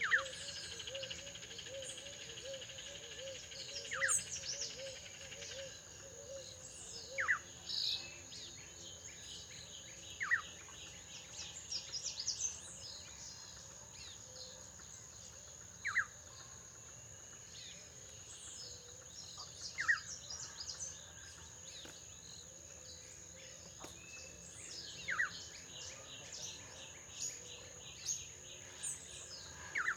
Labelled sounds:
Buff-breasted Wren (Cantorchilus leucotis)